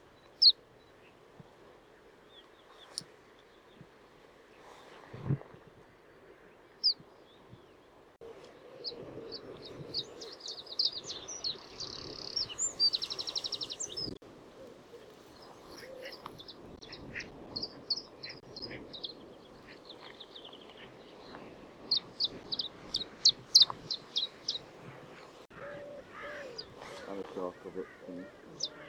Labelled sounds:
Iberian Chiffchaff (Phylloscopus ibericus)